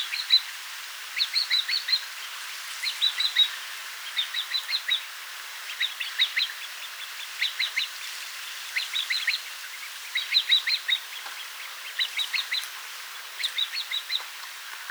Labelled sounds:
Green Sandpiper (Tringa ochropus)
- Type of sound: call